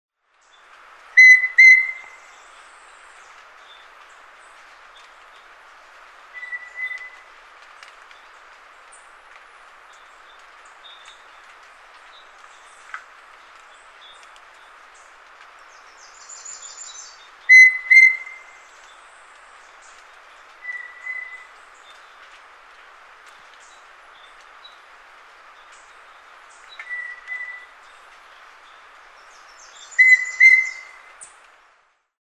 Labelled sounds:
Rufous-breasted Antthrush (Formicarius rufipectus)
- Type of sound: song
- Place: Mindo area, Ecuador
- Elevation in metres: 1250
- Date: 1992-12-23 07:30
- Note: ID certainty 100%. (Archiv. tape 22 side B track 44 seq. A)